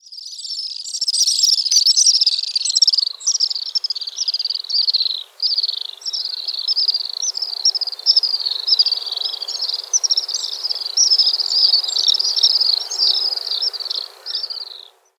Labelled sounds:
Little Swift (Apus affinis)
- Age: adult
- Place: City of Matlosana (near Hartbeesfontein), Southern DC, North West, South Africa
- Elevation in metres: 1400
- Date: 2021-03-30 12:00
- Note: Circling above bridge where they were nesting